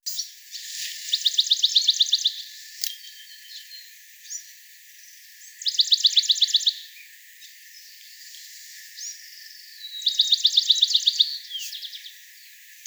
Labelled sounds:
Chipping Sparrow (Spizella passerina)
- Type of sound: song
- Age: adult
- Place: Coquille, Coos County, Oregon, United States
- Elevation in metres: 10
- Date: 2021-05-05 11:39
- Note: Recorded with Samsung S20 using Rec Forge II app. Amplified and background sounds filtered using Raven Lite